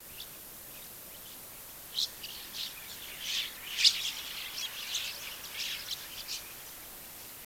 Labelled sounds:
Rosy Starling (Pastor roseus)